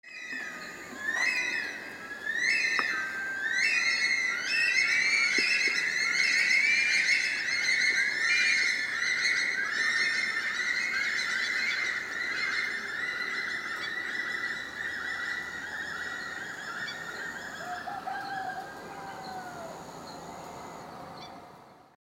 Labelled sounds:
Bush Stone-curlew (Burhinus grallarius)
- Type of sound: dawn song
- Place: Crystal Cascades Big 4 Holiday Park Redlynch, Cairns Queensland, Australia
- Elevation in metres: 20
- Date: 2017-08-26 05:30
- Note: Recorded on the deck of one of the cabins at Crystal Cascades Big 4 Campground, Redlynch, Cairns, pre-dawn